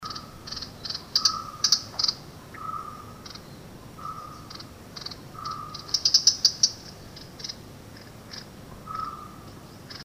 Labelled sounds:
Dark-fronted Babbler (Dumetia atriceps)
- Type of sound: call
- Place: Castlerock, Uttara Kannada, Karnataka, India
- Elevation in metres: 600
- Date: 2001-05-06 07:30
- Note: This call wad recorded in Castle rock. One particular patch of under growth I always use to see these birds